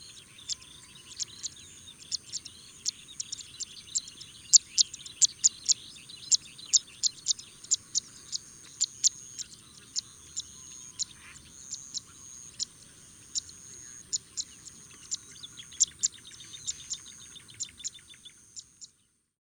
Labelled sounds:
Paddyfield Pipit (Anthus rufulus)
- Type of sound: song